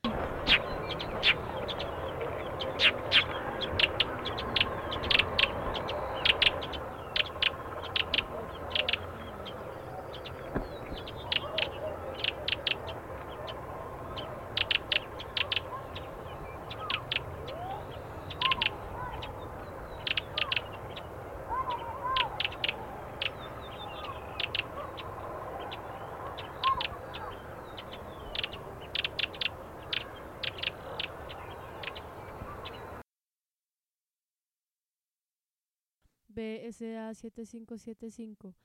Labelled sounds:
Apolinar's Wren (Cistothorus apolinari)
- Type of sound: call
- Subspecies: apolinari
- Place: Humedal de Tibanica, Bosa, Bogotá D.C., Colombia
- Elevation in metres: 2546
- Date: 2000-06-01